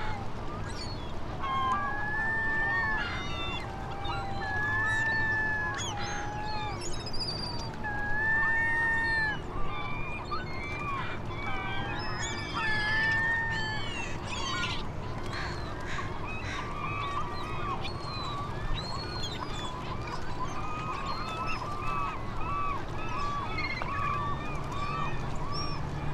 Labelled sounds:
Short-billed Gull (Larus brachyrhynchus)
- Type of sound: call